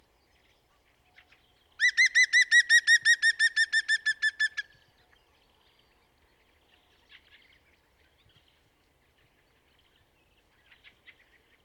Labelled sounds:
European Green Woodpecker (Picus viridis)
- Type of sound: song
- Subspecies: viridis
- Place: Saalekreis (near Braunsbedra), Sachsen-Anhalt, Germany
- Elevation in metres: 110
- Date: 2016-12-25 20:30